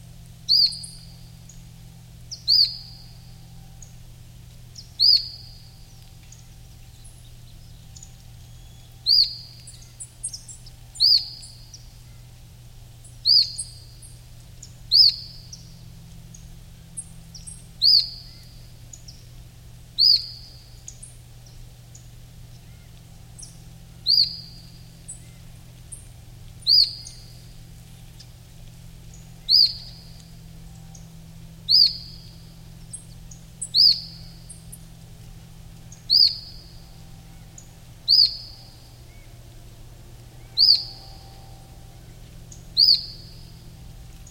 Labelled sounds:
Rough-legged Tyrannulet (Phyllomyias burmeisteri)
- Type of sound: call